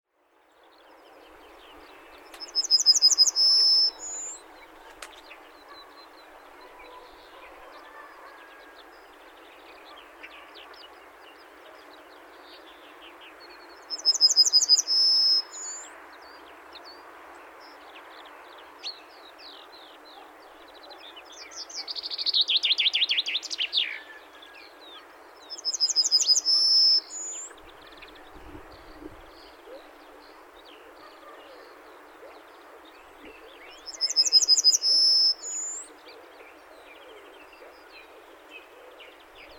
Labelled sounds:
Yellowhammer (Emberiza citrinella)
- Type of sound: song
- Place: Mława (near Mlawa), Mława County, Masovian Voivodeship, Poland
- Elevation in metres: 140
- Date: 2014-04-06 10:00